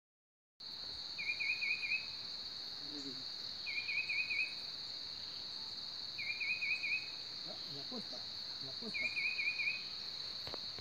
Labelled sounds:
Yellow-browed Shrike-Vireo (Vireolanius eximius)
- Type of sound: call
- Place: RNA Pauxi Pauxi, San Vicente de Chucurí, Santander, Colombia
- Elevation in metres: 1200
- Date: 2016-09-21 08:30